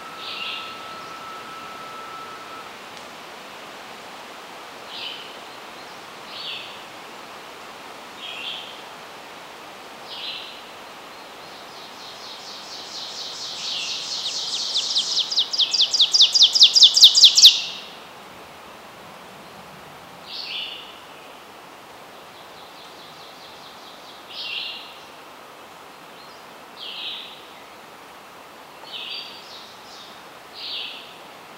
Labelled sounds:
Ovenbird (Seiurus aurocapilla)
- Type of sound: song